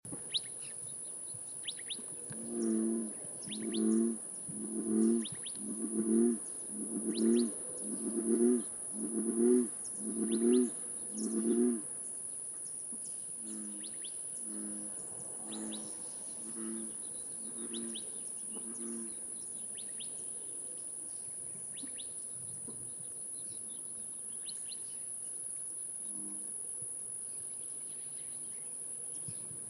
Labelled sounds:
Curve-billed Thrasher (Toxostoma curvirostre)
- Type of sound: call
- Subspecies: celsum
- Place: San Bernardino National Wildlife Refuge, Cochise County, Arizona, United States
- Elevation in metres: 1100
- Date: 2020-08-30 11:53
- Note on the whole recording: different from the prior recordings (possibly the background bird of the one at 11:38 a.m.) (territory no 3 recorded on this date); interval shortened at 0:39, when seen, a pair, perhaps only one vocalizing; interval shortened at 1:05